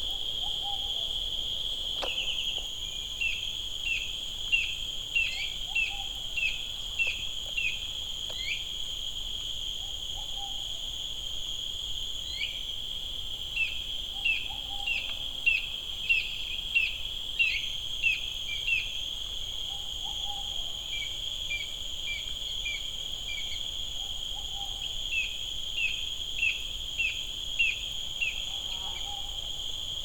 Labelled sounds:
Yellow-throated Antwren (Myrmotherula ambigua)